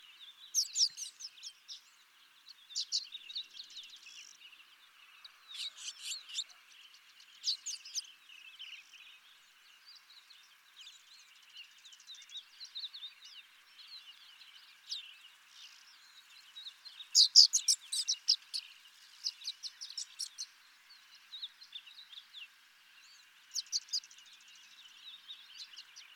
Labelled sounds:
Violet-green Swallow (Tachycineta thalassina)
- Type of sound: flight call
- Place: Parque las maravillas, Topilejo, Mexico
- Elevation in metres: 2900
- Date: 2021-06-14 11:00
- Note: wildtroncis mono amplified Tascam Dr05